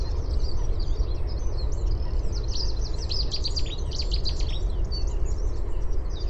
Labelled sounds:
Cetti's Warbler (Cettia cetti)
- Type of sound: song
- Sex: male
- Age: adult
- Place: Tacumshin Lake (East End), County Wexford, Ireland
- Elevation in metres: 0
- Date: 2023-03-18 08:00